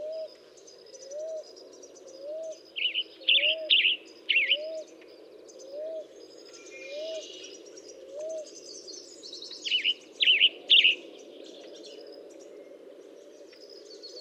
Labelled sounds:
Common Ground Dove (Columbina passerina)
- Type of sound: song